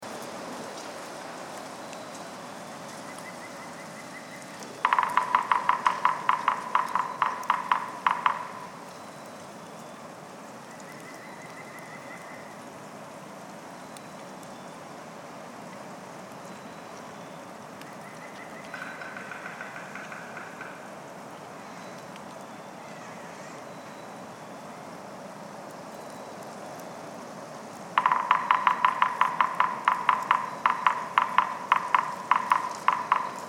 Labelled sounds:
Yellow-bellied Sapsucker (Sphyrapicus varius)
- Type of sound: drumming
- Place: Dryden (near Ithaca), Tompkins County, New York, United States
- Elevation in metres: 460
- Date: 2021-04-09 08:00